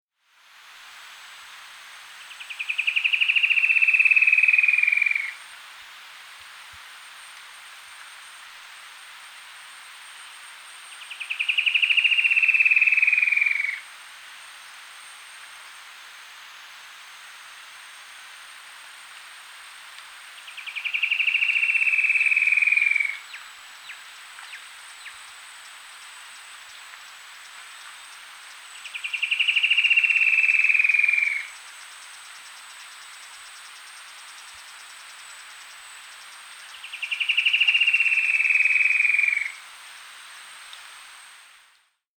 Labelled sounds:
Leaden Antwren (Myrmotherula assimilis)
- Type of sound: song
- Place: Peruvian side of R’o Javar’ near Reserva Natural Palmar’, Loreto, Peru
- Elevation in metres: 50
- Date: 2010-08-09 16:00